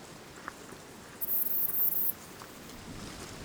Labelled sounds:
Apennine Saddle Bush-cricket (Ephippiger perforatus)
- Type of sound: calling song
- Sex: male
- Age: adult
- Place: Alberese, M. di Ucellini, Poggia Bianca, loc1, Italy
- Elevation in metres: 20
- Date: 2001-09-28 12:00
- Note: chorus, 25°C, setting:10, social: mm